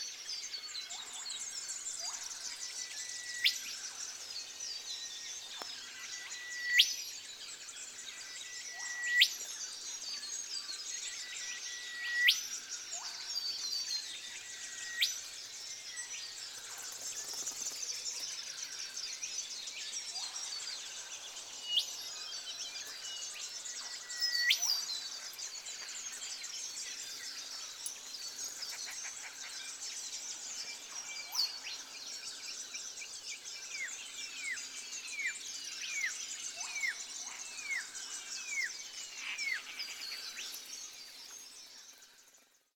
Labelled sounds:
Rufous Whistler (Pachycephala rufiventris)
- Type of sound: song